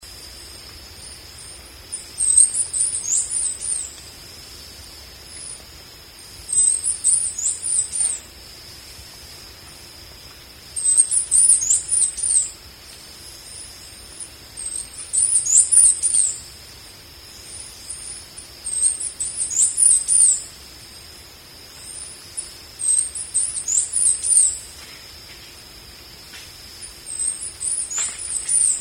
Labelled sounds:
Chestnut-capped Brushfinch (Arremon brunneinucha)
- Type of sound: song
- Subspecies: frontalis
- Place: Morona-Santiago: w-slope Cord. de Cutucú, Ecuador
- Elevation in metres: 1850
- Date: 2002-08-19 13:30